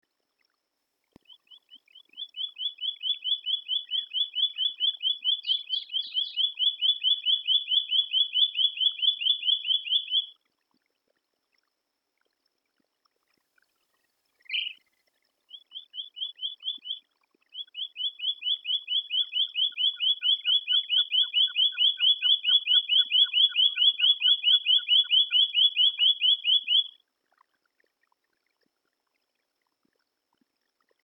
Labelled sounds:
Grey-chested Greenlet (Hylophilus semicinereus)
- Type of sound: song
- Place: Floresta Ombrófila de Transição, Mata da Água Fria, Guaraí, Tocantins, Brazil
- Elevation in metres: 280
- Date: 2014-03-17 07:00